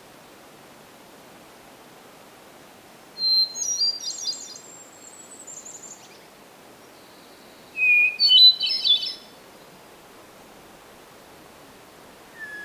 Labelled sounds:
Hermit Thrush (Catharus guttatus)
- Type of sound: song